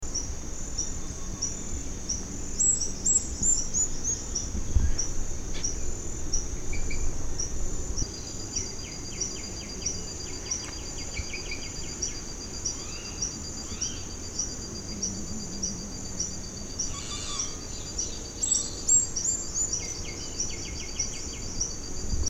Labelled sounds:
Fine-barred Piculet (Picumnus subtilis)
- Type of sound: song
- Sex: male
- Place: Rio Branco, Acre, Brazil
- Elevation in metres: 150
- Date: 2013-10-15 10:00